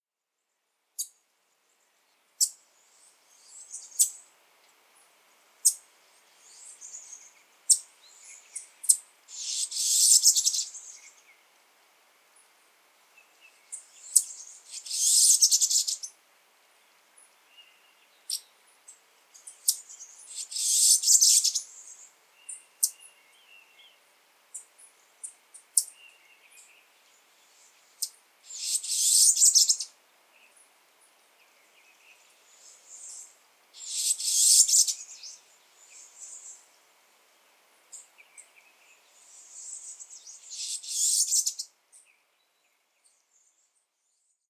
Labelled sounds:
Bananaquit (Coereba flaveola)
- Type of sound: song
- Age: adult
- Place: Ocean Breeze Hotel, Bonaire, Netherlands
- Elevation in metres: 0
- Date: 2021-07-28 06:03